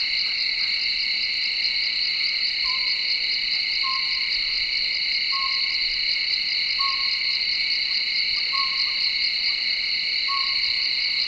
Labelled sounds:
Northern Pygmy Owl (Glaucidium californicum)
- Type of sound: call